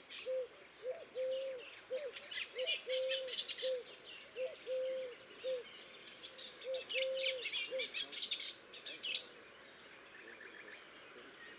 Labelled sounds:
Eastern Olivaceous Warbler (Iduna pallida)
- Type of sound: song